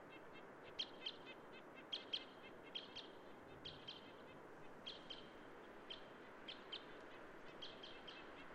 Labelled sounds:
Cassia Crossbill (Loxia sinesciuris)
- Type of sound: flight call
- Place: Diamondfield Jack Trailhead, Twin Falls County, Idaho, United States
- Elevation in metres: 2100
- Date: 2009-04-26 08:00
- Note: Type 9, the South Hills Crossbill, a proposed split from L. curvirostra